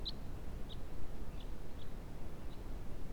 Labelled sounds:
Red Crossbill (Loxia curvirostra)
- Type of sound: flight call
- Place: Sääre, Torgu vald, Saaremaa, Estonia
- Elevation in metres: 10
- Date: 2023-10-23 09:30